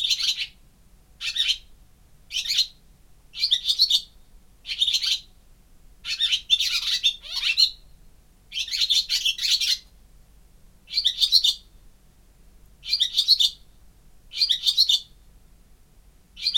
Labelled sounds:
Barn Swallow (Hirundo rustica)
- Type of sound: call